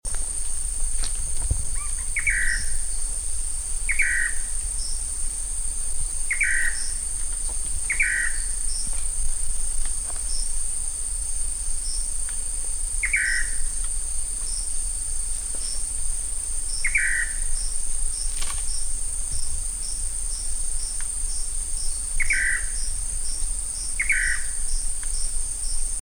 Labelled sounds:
Blue-backed Manakin (Chiroxiphia pareola)
- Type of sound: call
- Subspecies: regina
- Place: Amazon Manu Lodge, Peru
- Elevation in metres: 280
- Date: 2005-10-30 15:15